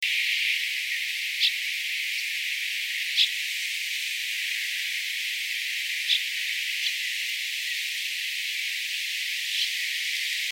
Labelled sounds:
American Cliff Swallow (Petrochelidon pyrrhonota)
- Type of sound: call
- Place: Vanport Wetlands, North Porthland, Multnomah County, Oregon, United States
- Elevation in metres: 0
- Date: 2020-07-14 14:32